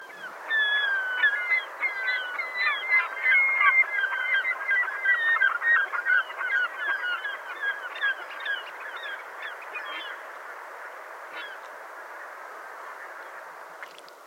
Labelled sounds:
Glaucous Gull (Larus hyperboreus)
- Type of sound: call, song
- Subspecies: hyperboreus
- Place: Longyearbyen, Svalbard, Norway
- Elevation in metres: 20
- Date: 2018-06-03 06:00
- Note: Zoom F4 Telinga Mk2 stereo